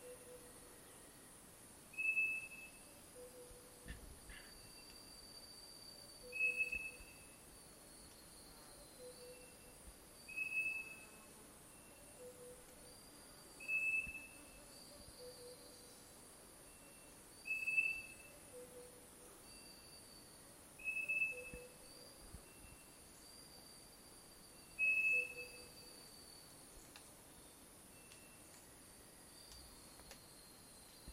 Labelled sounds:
Sumatran Wren-Babbler (Napothera albostriata)
- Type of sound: song